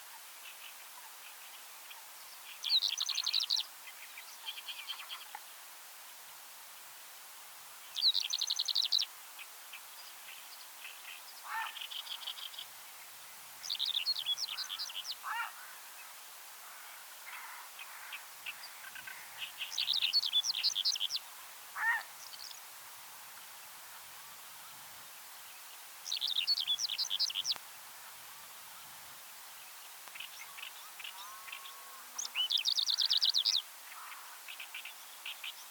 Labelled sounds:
Asian Short-toed Lark (Alaudala cheleensis)